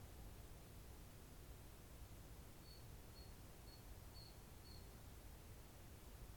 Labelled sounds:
Eurasian Coot (Fulica atra)
- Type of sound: nocturnal flight call
- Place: Great Britain (near Southill), Central Bedfordshire, England, United Kingdom
- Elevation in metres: 40
- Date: 2021-03-22 02:00
- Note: strange squeak call